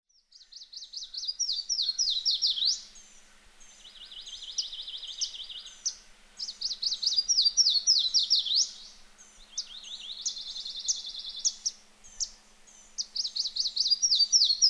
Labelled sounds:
Yellow-throated Warbler (Setophaga dominica)
- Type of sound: call, song
- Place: White Oak (near Newport), Carteret County, North Carolina, United States
- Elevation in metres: 10
- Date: 2022-04-10 06:30